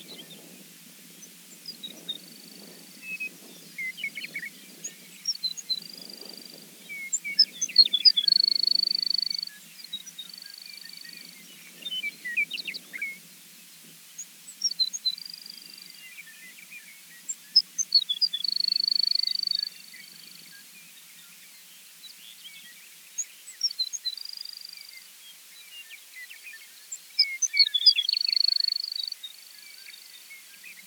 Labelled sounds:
Baird's Sparrow (Centronyx bairdii)
- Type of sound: song